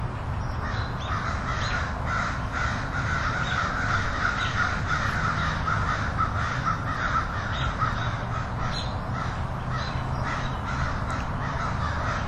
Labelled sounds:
American Crow (Corvus brachyrhynchos)
- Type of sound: call
- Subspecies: brachyrhynchos
- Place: Yard, Croton, New York, United States
- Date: 2010-11-04 10:30
- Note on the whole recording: Five or six birds mobbing a Red-tailed Hawk. Evidently the robins don't like the hawk there either